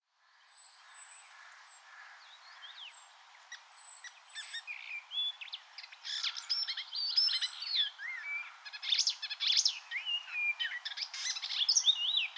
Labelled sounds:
Icterine Warbler (Hippolais icterina)
- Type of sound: song
- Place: Sandemar, Sweden
- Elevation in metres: 10
- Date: 2020-05-24 09:00